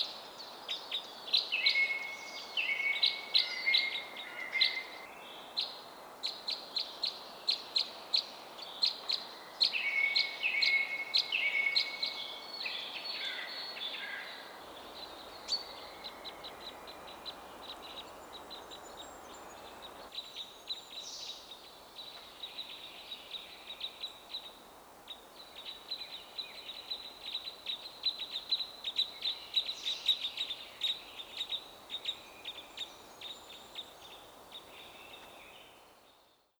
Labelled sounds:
Red Crossbill (Loxia curvirostra)
- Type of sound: flight call